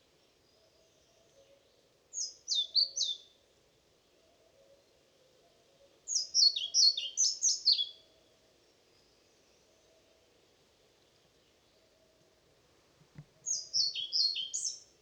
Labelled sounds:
European Pied Flycatcher (Ficedula hypoleuca)
- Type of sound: song